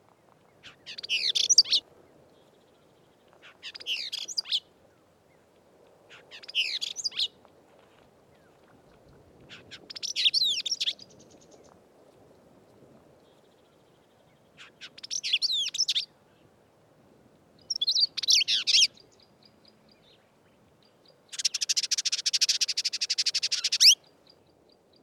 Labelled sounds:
Dusky Indigobird (Vidua funerea)
- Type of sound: song